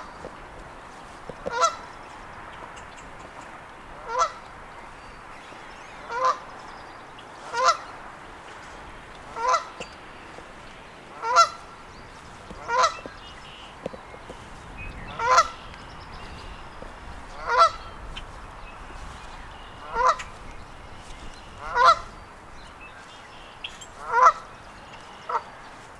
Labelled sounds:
Canada Goose (Branta canadensis)